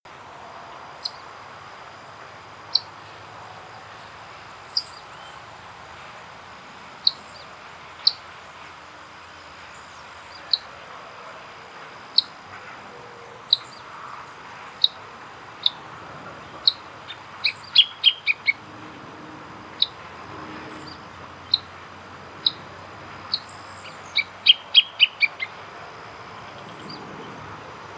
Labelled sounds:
Greater Thornbird (Phacellodomus ruber)
- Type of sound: alarm call, song
- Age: adult
- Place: Setor Samambaia, mata seca, perto da UFG-Agronomia, Goiânia-Goiás, Brazil
- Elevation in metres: 750
- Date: 2021-03-22 9:19